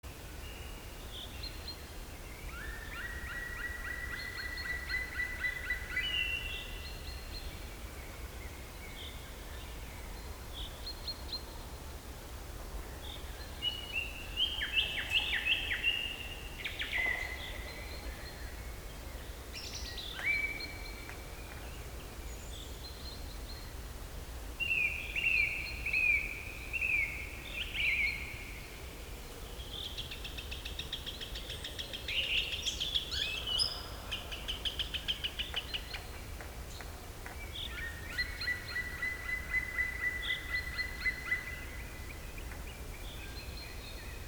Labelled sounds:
Black Woodpecker (Dryocopus martius)
- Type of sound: flight call
- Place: Yuksary, Kilemarskiy rayon, Respublika Mariy El, Russian Federation
- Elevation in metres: 100
- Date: 2017-04-28 18:30